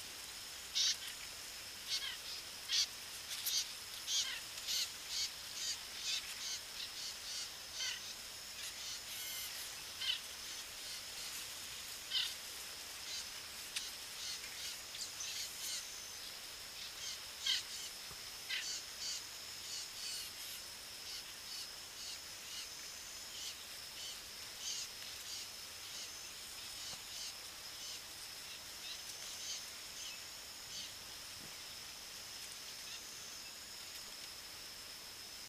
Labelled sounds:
Eurasian Reed Warbler (Acrocephalus scirpaceus)
- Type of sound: begging call